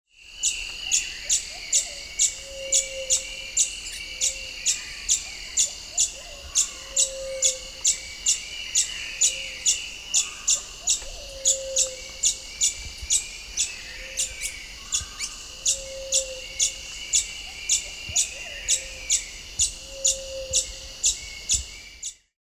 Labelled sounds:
Long-tailed Hermit (Phaethornis superciliosus)
- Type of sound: alarm call
- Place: Route de Kaw - Roura, French Guiana
- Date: 2010-05-05 06:49